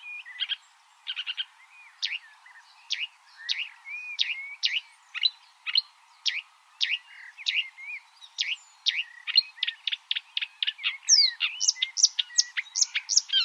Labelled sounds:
Marsh Warbler (Acrocephalus palustris)
- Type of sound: song